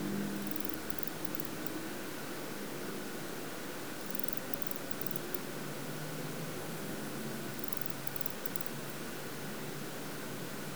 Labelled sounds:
Alpine Saw Bush-cricket (Barbitistes obtusus)
- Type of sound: calling song
- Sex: male
- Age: adult
- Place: Trentino, Mt. Pasubio, Italy
- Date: 1980-09-30
- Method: studio recording
- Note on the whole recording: Filename: baob8007_250.wav; light: position-detection lamp; tape no.: R80-7; singt in geschlossenem Plastikroehrchen; oder CH0860